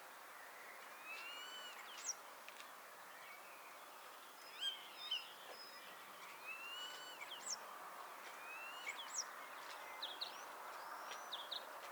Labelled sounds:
Common Starling (Sturnus vulgaris)
- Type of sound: song